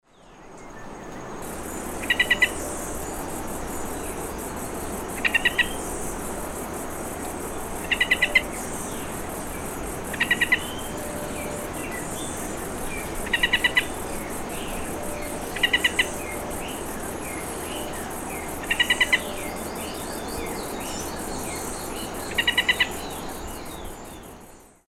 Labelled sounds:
Henna-hooded Foliage-gleaner (Clibanornis erythrocephalus)
- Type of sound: song
- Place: Manabí: Río Ayampe, Ecuador
- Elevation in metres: 25